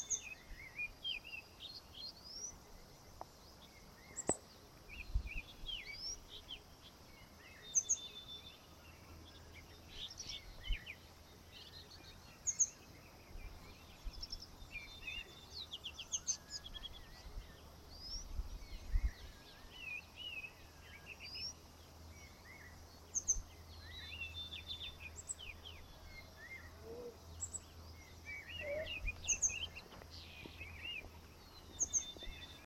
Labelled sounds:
Grey Wagtail (Motacilla cinerea)
- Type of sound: call